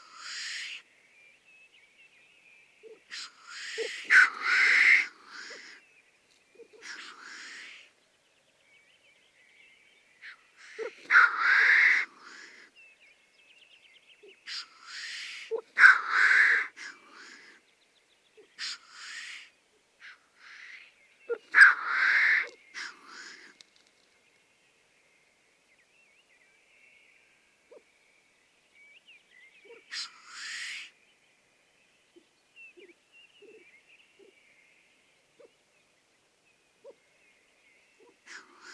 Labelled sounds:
Black Grouse (Lyrurus tetrix)